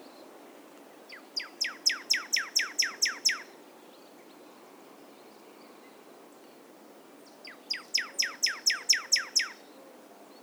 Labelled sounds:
Pyrrhuloxia (Cardinalis sinuatus)
- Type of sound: song